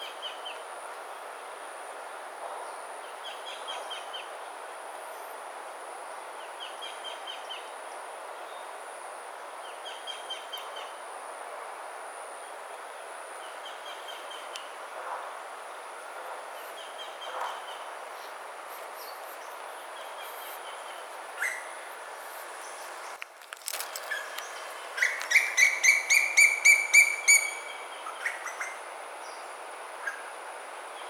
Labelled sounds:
Asian Koel (Eudynamys scolopaceus)